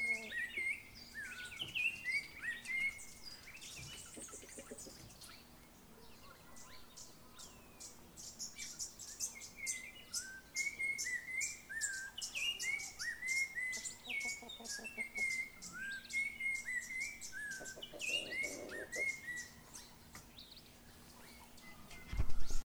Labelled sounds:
Yellow-backed Oriole (Icterus chrysater)
- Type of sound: song